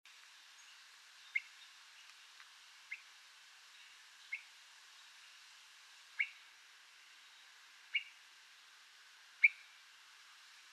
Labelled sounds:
Swainson's Thrush (Catharus ustulatus)
- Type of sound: call, song
- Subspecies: swainsoni
- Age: adult
- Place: Lower Penstemon CG, South Hills, Idaho, United States
- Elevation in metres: 2000
- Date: 2018-06-13 20:57
- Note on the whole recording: starts with soft calls then gets louder, with song after 0:45; one of the three individuals in the 2045 recording, and the same as recorded last night, singing from a steep slope across the road from the stream; the pwut calls (Pieplow) are given much more loudly than they are in migration or winter; the wee call is also very loud; one pwit-burr after 2:36; C. u. almae = swainsoni of IOC